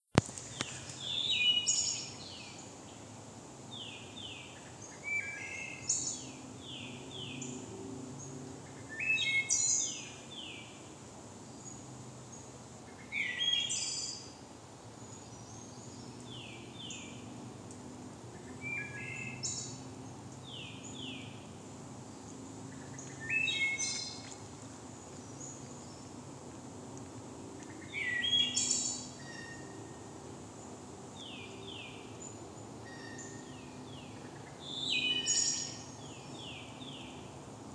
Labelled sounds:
Wood Thrush (Hylocichla mustelina)
- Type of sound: song
- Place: Millbury, Worcester, Massachusetts, United States
- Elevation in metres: 120
- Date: 2013-06-16 7:00
- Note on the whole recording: 1 one 2 W Thrushes recorded today in a 3 mile radius. Different than what I'm used to hearing from this bird but it could be because I'm paying attention more. Seems slower, more mellow than when the bird 1st arrives at territory